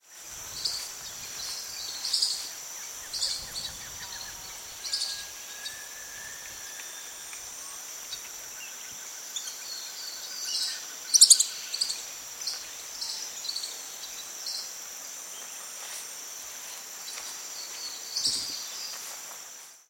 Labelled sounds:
Common Tody-Flycatcher (Todirostrum cinereum)
- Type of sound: song
- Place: Roura, Beauséjour, French Guiana
- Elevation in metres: 110
- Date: 2019-05-19 10:30